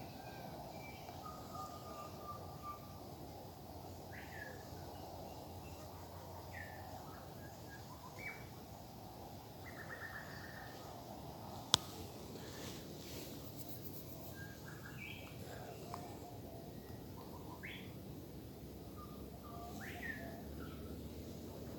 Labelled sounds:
Arafura Shrikethrush (Colluricincla megarhyncha)
- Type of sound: song